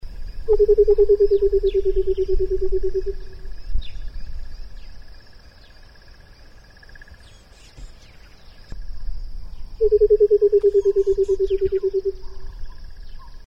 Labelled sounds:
Burchell's Coucal (Centropus burchellii)
- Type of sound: call
- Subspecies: burchellii
- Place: Mapungubwe National Park, South Africa
- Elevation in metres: 515
- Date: 2011-01-18 11:00